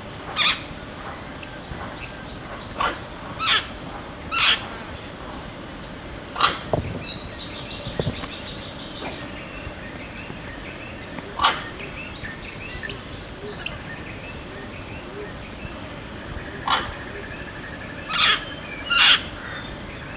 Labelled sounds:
Blue-naped Parrot (Tanygnathus lucionensis)
- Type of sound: call